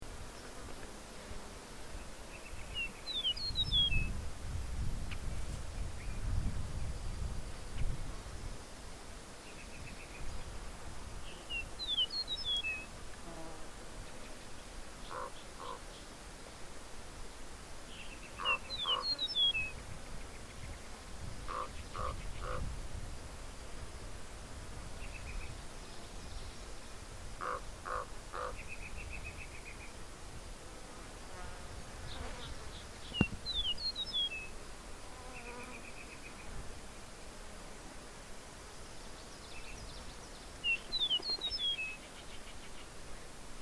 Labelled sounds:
Eastern Meadowlark (Sturnella magna)
- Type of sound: song
- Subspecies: lilianae
- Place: Bosque del Apache WR, Socorro County, New Mexico, United States
- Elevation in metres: 1400
- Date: 2017-06-03 11:36
- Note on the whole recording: Making assumption this is Lillian's sub-species, due to location. Bird was singing from marsh grass just beyond line of willow trees. Did not get a visual on it. Recorded with iPhone using Sennheiser MKE600 mic